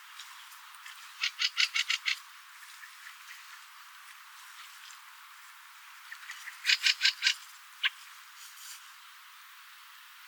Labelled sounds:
Fieldfare (Turdus pilaris)
- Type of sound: call